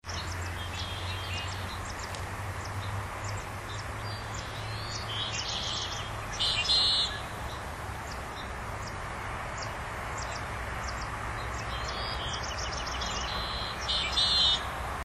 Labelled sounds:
Red-winged Blackbird (Agelaius phoeniceus)
- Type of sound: song
- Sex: male
- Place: Swan Lake, Victoria, Vancouver Island, BC, Canada
- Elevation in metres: 60
- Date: 2011-02-20 08:00
- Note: Song with high doubled notes filling the spaces between songs